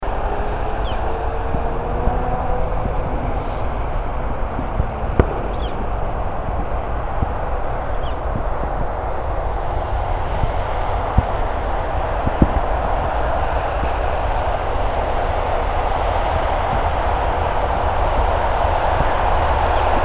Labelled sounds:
Northern Flicker (Colaptes auratus)
- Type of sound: call
- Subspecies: auratus
- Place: Wood Buffalo (near Fort McMurray), Division No. 16, Alberta, Canada
- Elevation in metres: 260
- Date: 2013-06-03 06:00